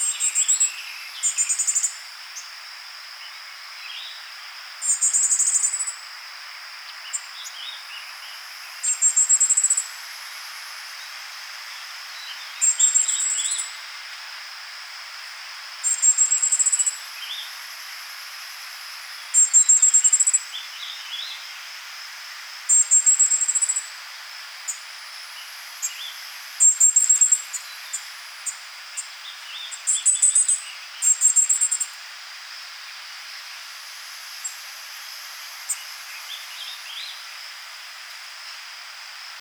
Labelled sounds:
Chestnut-bellied Tit (Sittiparus castaneoventris)
- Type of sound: song